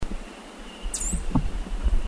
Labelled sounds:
Swallow Tanager (Tersina viridis)
- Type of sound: call
- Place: Passo de Camaragibe, Alagoas, Brazil
- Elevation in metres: 10
- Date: 2011-06-13 07:00